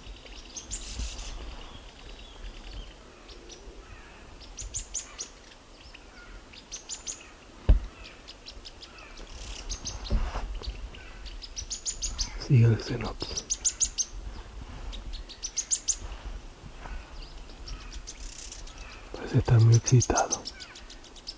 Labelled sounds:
Streaked Xenops (Xenops rutilans)